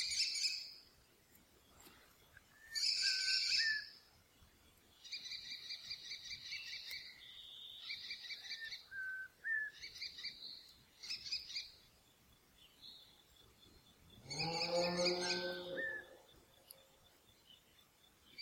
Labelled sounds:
American Kestrel (Falco sparverius)
- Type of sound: flight call